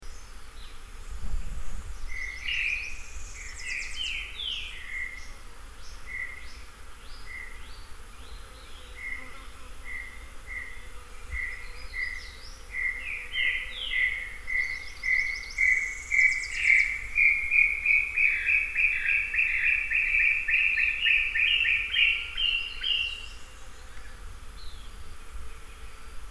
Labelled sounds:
Brown Tinamou (Crypturellus obsoletus)
- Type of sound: song
- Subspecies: obsoletus
- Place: Forestal Belga (Cruce Caballero), San Pedro, Misiones, Argentina
- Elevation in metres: 420
- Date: 2019-10-12 12:00
- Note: BLL520-47 "AVES ARGENTINAS/AOP Inventario"